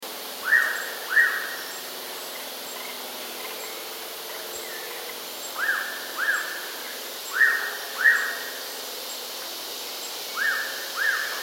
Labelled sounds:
Hooded Pitta (Pitta sordida)
- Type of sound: song
- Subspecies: palawanensis
- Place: Palawan; St. Paul's Park, Philippines
- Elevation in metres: 5
- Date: 2010-04-22